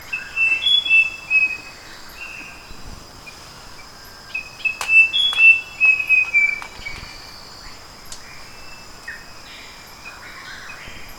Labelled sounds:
Northern Fantail (Rhipidura rufiventris)
- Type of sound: call
- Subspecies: gularis
- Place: Batanta Island, Papua Barat, Indonesia
- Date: 1997-08-21 00:00